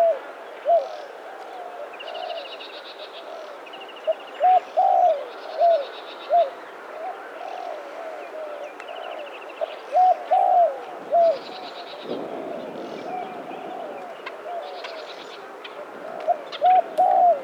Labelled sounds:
Spotted Dove (Spilopelia chinensis)
- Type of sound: song